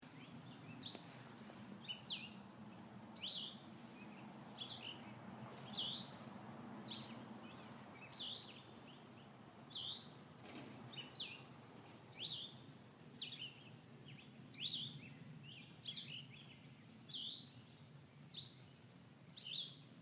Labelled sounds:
Cassin's Vireo (Vireo cassinii)
- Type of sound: song
- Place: Los Gatos, Santa Cruz County, California, United States
- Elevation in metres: 850
- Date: 2015-04-22 11:39
- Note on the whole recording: In oak trees (some black oaks). Very foggy, cool day. Quite persistent within small patch of forest, seen briefly, but but didn't descend to give us good looks